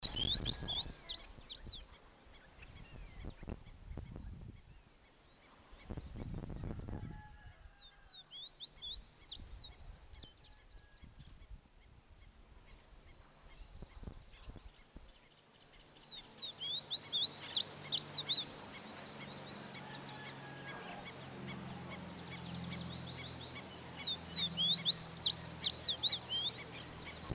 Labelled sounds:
Ruddy-breasted Seedeater (Sporophila minuta)
- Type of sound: song
- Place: Pasocaballos, Chinandega, Nicaragua
- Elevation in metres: 0
- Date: 2015-08-16 07:30